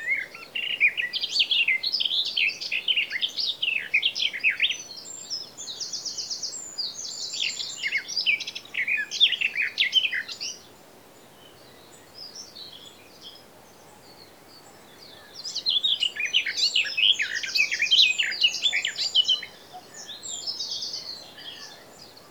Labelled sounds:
Garden Warbler (Sylvia borin)
- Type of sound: song